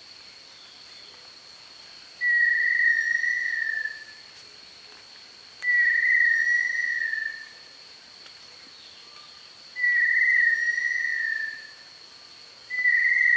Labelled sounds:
Little Tinamou (Crypturellus soui)
- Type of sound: song